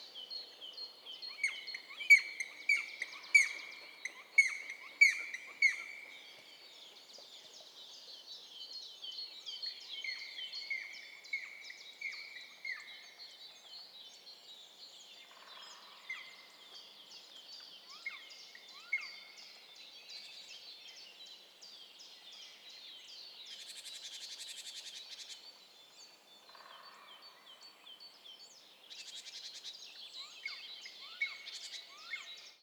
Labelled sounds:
Black Woodpecker (Dryocopus martius)
- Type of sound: call
- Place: Wetteraukreis (near Nidda), Darmstadt, Hessen, Germany
- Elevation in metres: 260
- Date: 2021-04-01 07:00
- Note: Dohlenruf